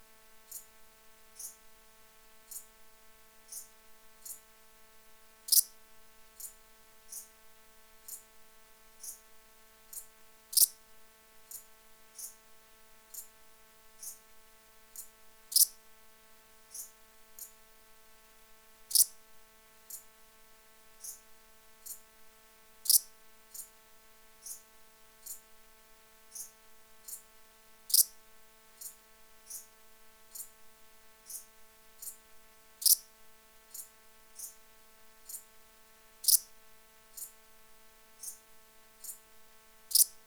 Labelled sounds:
Psorodonotus specularis
- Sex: male
- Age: adult
- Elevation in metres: 1816
- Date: 2006-08-18 09:27
- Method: studio recording
- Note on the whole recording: original filename: PSSP0602.wav, Aufnahmentfernung 20 cm; Tier in Gazekäfig, von dorsal, nur ganz zuletzt von ventral